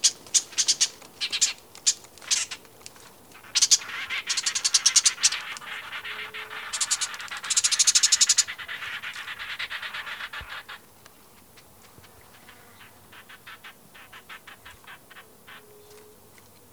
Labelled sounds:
Boucard's Wren (Campylorhynchus jocosus)